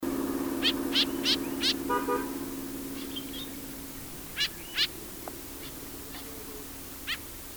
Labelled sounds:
Ashy Woodswallow (Artamus fuscus)
- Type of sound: call
- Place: Dandeli, Uttara Kannada, Karnataka, India
- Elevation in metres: 460
- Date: 2014-05-06 07:00